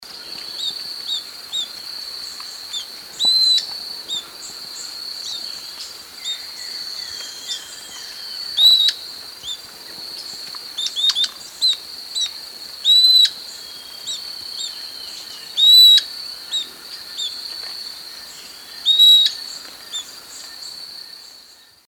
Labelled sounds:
Southern Beardless Tyrannulet (Camptostoma obsoletum)
- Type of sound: call
- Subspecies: obsoletum
- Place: Intervales State Park. Residential area, Brazil
- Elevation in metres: 830
- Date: 1997-08-21 11:38
- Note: Garden of pousada. These are calls A and D in our DVD-ROM 'Birds of Brazil'